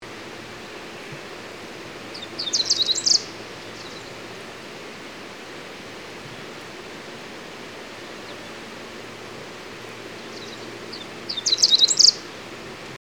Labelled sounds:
Cinnamon-breasted Bunting (Emberiza tahapisi)
- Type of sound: song
- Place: Dhofar Governorate, Oman
- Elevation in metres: 600
- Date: 2018-11-15 15:50